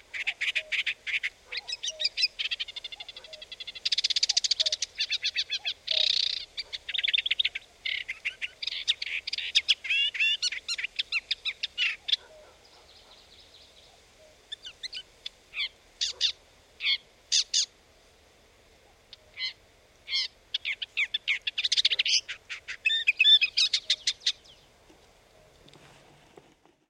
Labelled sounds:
Thick-billed Warbler (Arundinax aedon)
- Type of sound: song